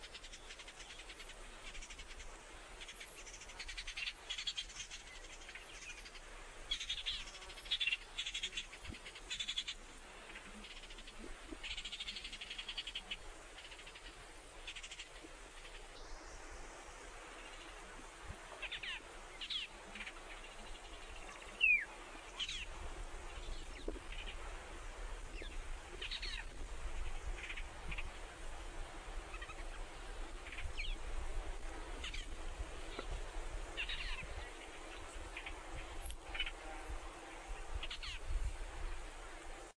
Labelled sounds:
Austral Blackbird (Curaeus curaeus)